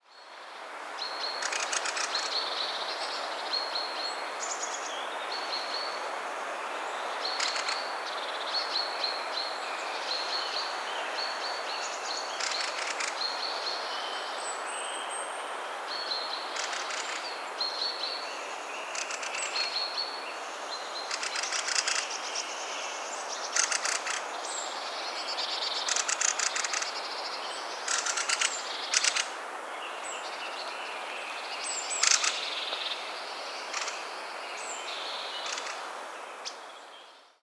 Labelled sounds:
Mistle Thrush (Turdus viscivorus)
- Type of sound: alarm call
- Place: Mustavuori, Helsinki, Uusimaa, Finland
- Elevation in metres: 10
- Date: 2021-04-11 07:00